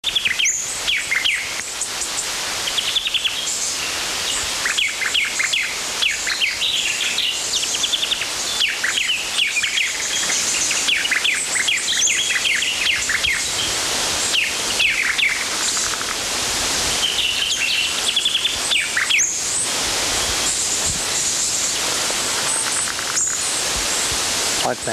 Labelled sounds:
Yellow-faced Honeyeater (Caligavis chrysops)
- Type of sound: song
- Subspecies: barroni
- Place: Granite Gorge Nature Park, Queensland, Australia
- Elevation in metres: 500
- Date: 1990-10-10 12:30